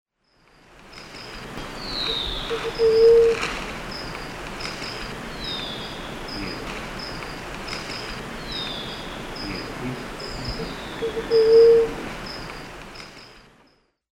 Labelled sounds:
White-tipped Dove (Leptotila verreauxi)
- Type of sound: song
- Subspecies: decolor
- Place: Loja: 'Reserva Jorupe' ca. 4 km E Macará, Ecuador
- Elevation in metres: 550